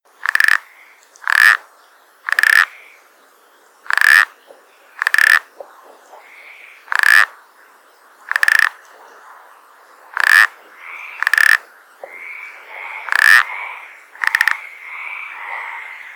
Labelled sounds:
Parsley Frog (Pelodytes punctatus)
- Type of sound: advertisement call
- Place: Castelnau-le-Lez, Hérault, Occitanie, France
- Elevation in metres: 40
- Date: 2017-03-29 22:00